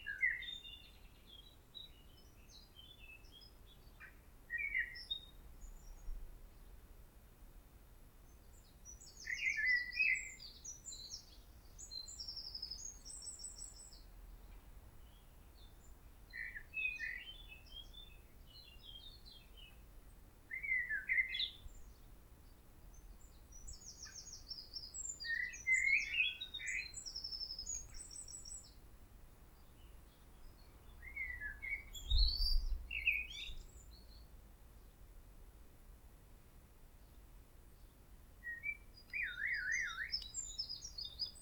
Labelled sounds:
Common Blackbird (Turdus merula)
- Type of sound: song